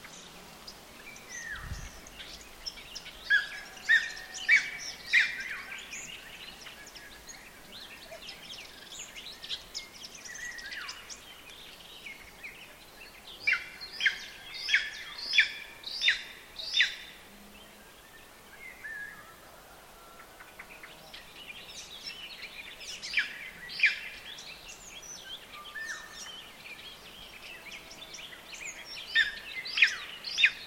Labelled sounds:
Lesser Spotted Eagle (Clanga pomarina)
- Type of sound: call
- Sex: female
- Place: Gmina Lipsk (near Lipsk), augustowski, podlaskie, Poland
- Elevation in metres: 120
- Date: 2017-06-04 16:00